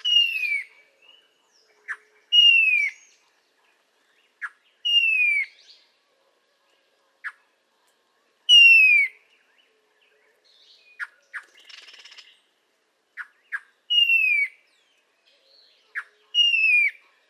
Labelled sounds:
Rufous-backed Thrush (Turdus rufopalliatus)
- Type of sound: alarm call